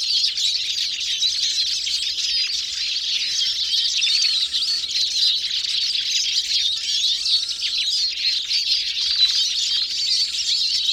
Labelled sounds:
Eurasian Siskin (Spinus spinus)